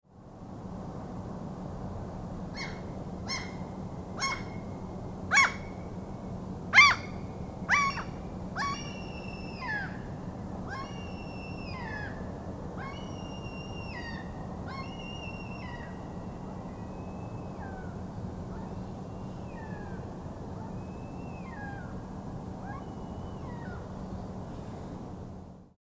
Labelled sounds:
Common Gull (Larus canus)
- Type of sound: call
- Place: Pihlajamäki, Helsinki, Uusimaa, Finland
- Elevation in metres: 40
- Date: 2020-06-04 00:10
- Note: Call on a summer night, but not the migration birds, only local nesting individuals